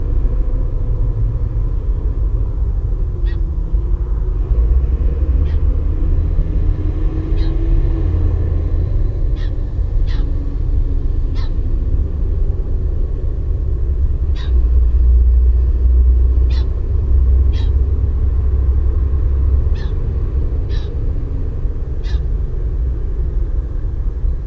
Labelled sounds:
Audouin's Gull (Ichthyaetus audouinii)
- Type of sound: nocturnal flight call
- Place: Devesa de L'Albufera, Valencia, Spain
- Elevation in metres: 0
- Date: 2022-03-05 01:30